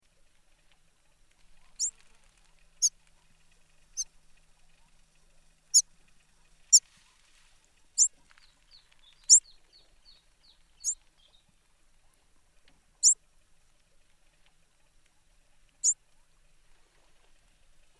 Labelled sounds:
White-winged Diuca Finch (Diuca speculifera)
- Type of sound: call
- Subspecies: speculifera
- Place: Parinacota, Parque Nacional Lauca, XV Region, Chile
- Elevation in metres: 4400
- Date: 2011-11-20 09:30
- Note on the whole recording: natural vocalization; calls from a single bird on the ground in a bofedal bog